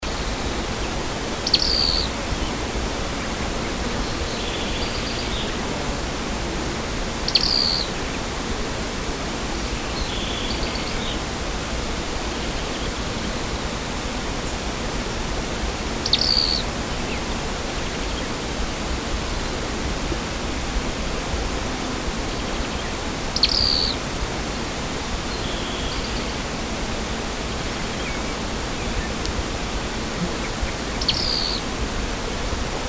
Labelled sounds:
Yellow-billed Tit-Tyrant (Anairetes flavirostris)
- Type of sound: song
- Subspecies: flavirostris
- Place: Salta: El Churcal, Tin Tin, PN Cardones, Argentina
- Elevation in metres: 2855
- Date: 2019-11-18 07:58